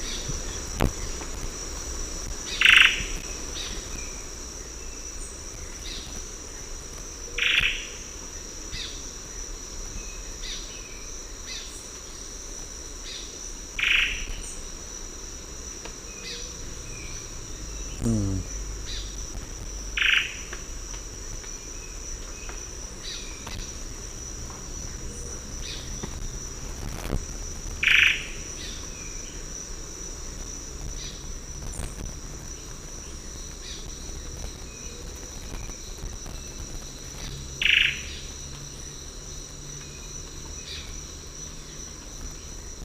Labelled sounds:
Bay Wren (Cantorchilus nigricapillus)
- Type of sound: song
- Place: El canon del Rio Claro, Antioquia, Colombia
- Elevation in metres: 300
- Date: 2012-09-07 07:45